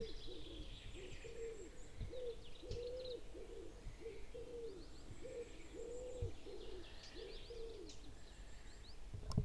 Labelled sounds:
Common Wood Pigeon (Columba palumbus)
- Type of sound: song
- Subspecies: azorica
- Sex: male
- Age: adult
- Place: Pau Velho, Praia da Vitória, Azores, Portugal
- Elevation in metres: 440
- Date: 2023-04-05 09:22